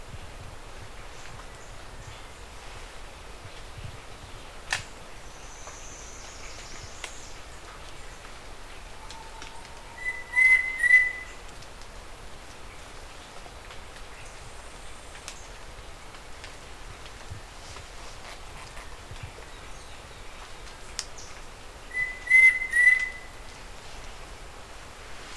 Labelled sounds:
Yellow-breasted Antpitta (Grallaria flavotincta)
- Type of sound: song